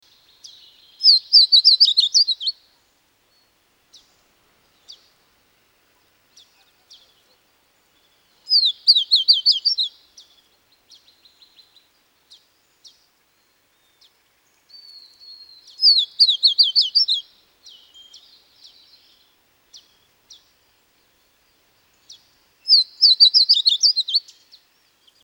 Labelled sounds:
Blue Bunting (Cyanocompsa parellina)
- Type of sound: song
- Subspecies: indigotica
- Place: Zipolite, Oaxaca, Mexico
- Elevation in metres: 40
- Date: 2013-04-06 06:50
- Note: natural vocalization; song from a male bird perched mid-way up a large tree in dense thornscrub